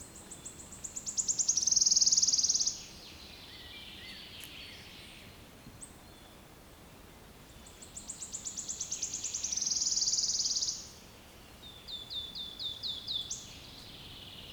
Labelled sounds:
Wood Warbler (Phylloscopus sibilatrix)
- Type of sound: song